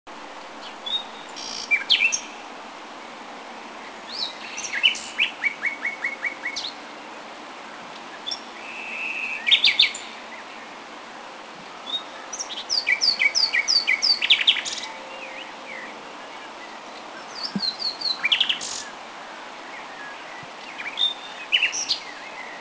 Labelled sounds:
Common Nightingale (Luscinia megarhynchos)
- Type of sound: song
- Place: Viersel, Antwerp, Flanders, Belgium
- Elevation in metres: 10
- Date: 2010-05-15 08:00